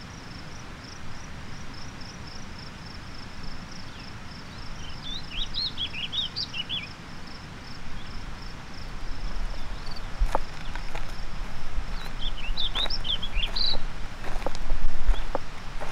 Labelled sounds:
Warbling Vireo (Vireo gilvus)
- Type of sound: song